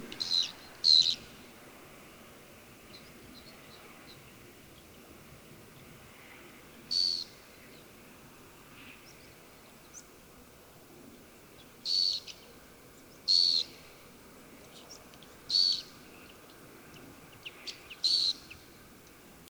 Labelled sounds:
Great Grey Shrike (Lanius excubitor)
- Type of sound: flight call
- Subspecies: excubitor
- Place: Werbeliner See, Sachsen, Germany
- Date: 2017-09-23